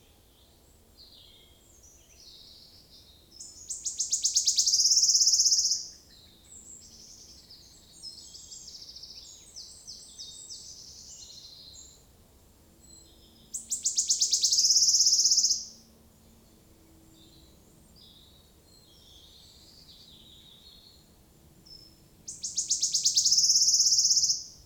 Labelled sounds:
Wood Warbler (Phylloscopus sibilatrix)
- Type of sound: song